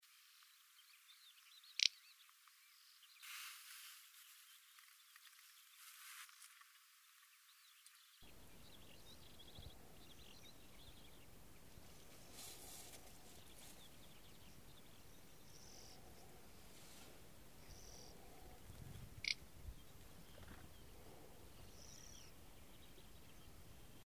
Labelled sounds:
Little Bustard (Tetrax tetrax)
- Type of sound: song
- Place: La Serena, Spain
- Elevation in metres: 450
- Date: 2012-04-26 10:00